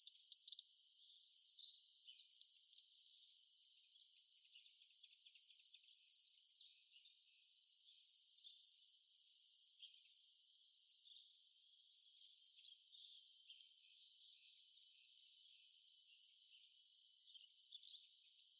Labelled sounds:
Lanceolated Warbler (Locustella lanceolata)
- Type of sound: call, subsong
- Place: Kent Ridge Park, Singapore
- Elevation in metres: 50
- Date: 2023-01-20 07:52